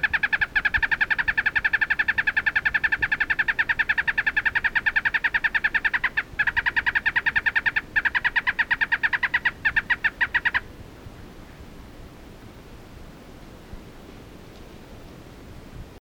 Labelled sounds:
Ash-colored Tapaculo (Myornis senilis)